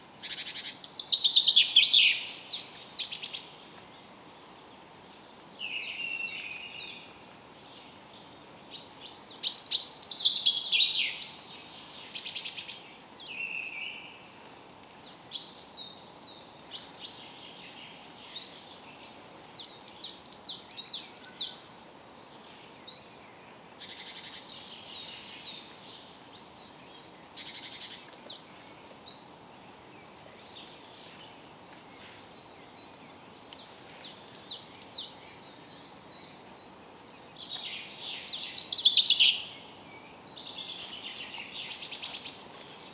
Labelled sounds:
Common Chaffinch (Fringilla coelebs)
- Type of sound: song
- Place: Gemeinde Schlins (near Schlins), Feldkirch, Vorarlberg, Austria
- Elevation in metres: 600
- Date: 2021-02-21 08:45